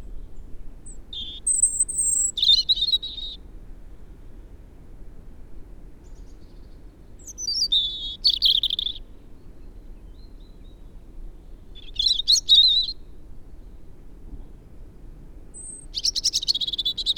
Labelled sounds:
European Robin (Erithacus rubecula)
- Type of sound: song